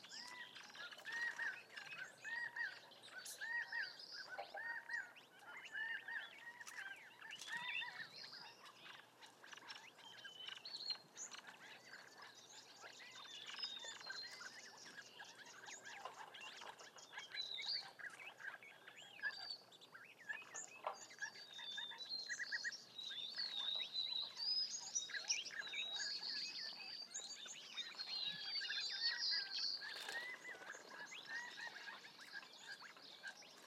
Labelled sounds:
Gambel's Quail (Callipepla gambelii)